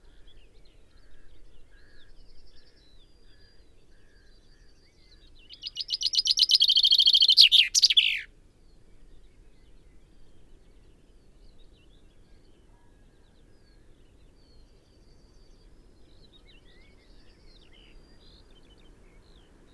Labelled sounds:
Common Chaffinch (Fringilla coelebs)
- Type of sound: song